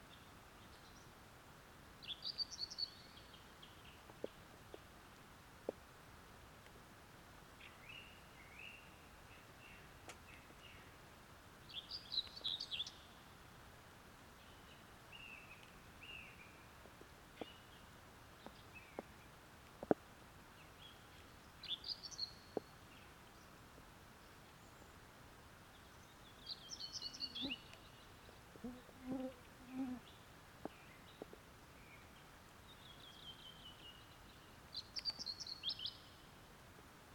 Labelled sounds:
Common Whitethroat (Curruca communis)
- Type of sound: song
- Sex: male
- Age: adult
- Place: Peräjävaara byn (near Peräjävaara), Pajala Municipality, Norrbottens län, Sweden
- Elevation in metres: 170
- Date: 2022-06-21 22:30